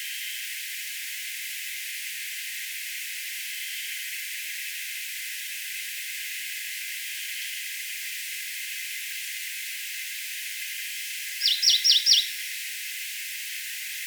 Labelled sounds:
Dusky Warbler (Phylloscopus fuscatus)
- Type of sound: song